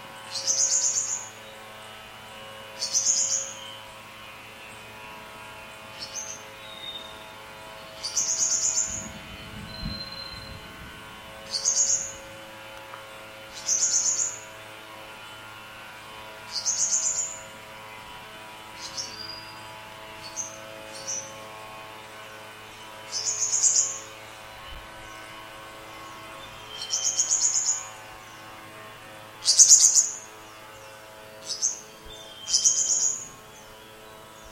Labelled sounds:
Shiny Whistling Thrush (Myophonus melanurus)